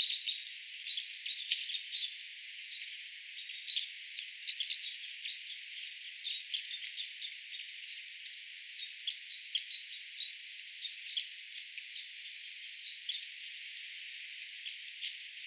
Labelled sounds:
Red Crossbill (Loxia curvirostra)
- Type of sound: song